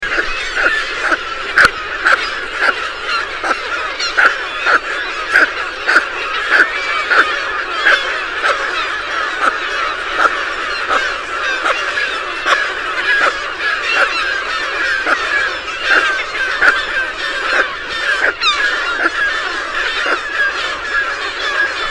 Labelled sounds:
American White Pelican (Pelecanus erythrorhynchos)
- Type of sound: call
- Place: Riverside Reservoir, Weld Co., Colorado, United States
- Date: 2009-06-27 06:20
- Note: calls from a young chick still completely covered in down. I was unable to record any adults over the cacophony of California Gulls